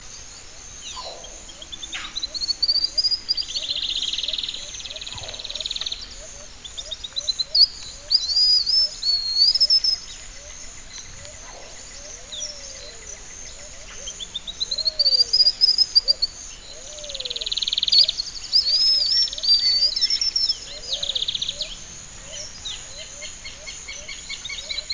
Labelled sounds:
White-naped Xenopsaris (Xenopsaris albinucha)
- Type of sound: song
- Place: Villa Lola area, Bolivar, Venezuela
- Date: 2003-08-08 06:45
- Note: ID certainty 100%. (Archiv. tape 177 side A track 35 seq. B)